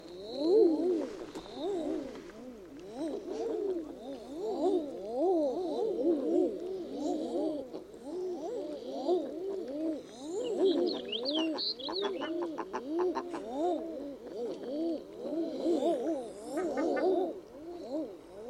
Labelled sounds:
Common Eider (Somateria mollissima)
- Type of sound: call, song
- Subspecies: borealis
- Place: Longyearbyen, Spitsbergen, Norway
- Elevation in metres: 50
- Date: 2014-06-01 17:15
- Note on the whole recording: +1C Overcast. Zoom H6 Telinga stereo